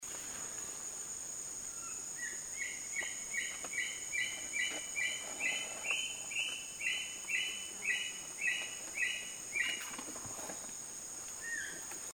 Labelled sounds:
Yellow-billed Nunbird (Monasa flavirostris)
- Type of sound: song
- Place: Bosque de los Carpinteros - San Jorge/Morelia, Caquetá, Colombia
- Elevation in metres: 260
- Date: 2021-08-26 15:30